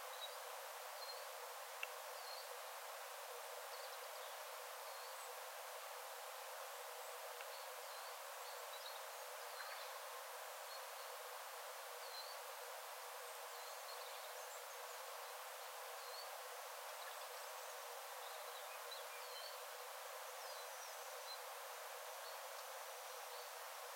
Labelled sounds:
Eurasian Jay (Garrulus glandarius)